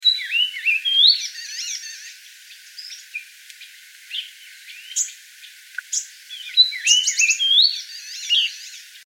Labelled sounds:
Yunnan Fulvetta (Alcippe fratercula)
- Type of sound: song
- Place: Tambon Tha Sala, Amphoe Phu Ruea, Chang Wat Loei, Thailand
- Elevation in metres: 1500
- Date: 2017-01-13 08:30